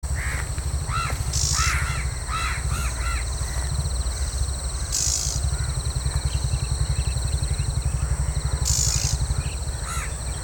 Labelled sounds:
Blyth's Reed Warbler (Acrocephalus dumetorum)
- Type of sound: alarm call
- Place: Bardez (near Calangute), North Goa, Goa, India
- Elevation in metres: 10
- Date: 2013-12-01 15:30